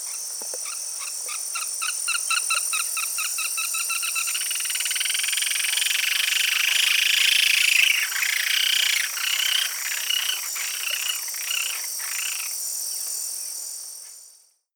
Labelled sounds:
White-eared Jacamar (Galbalcyrhynchus leucotis)
- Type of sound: call
- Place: Sani Lodge, Sucumbíos, Ecuador
- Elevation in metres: 240
- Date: 2019-05-15 17:00
- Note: rattle